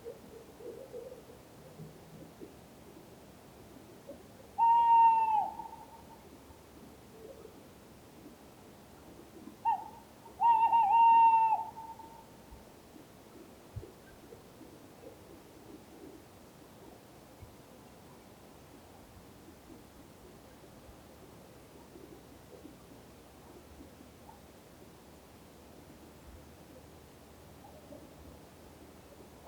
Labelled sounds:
Tawny Owl (Strix aluco)
- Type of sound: song